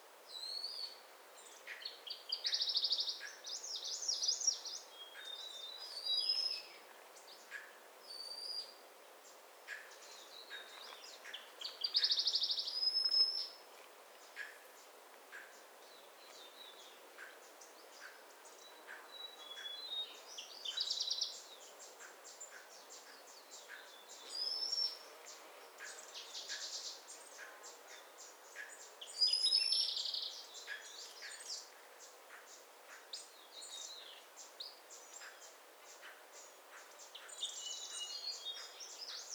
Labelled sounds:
Lady Amherst's Pheasant (Chrysolophus amherstiae)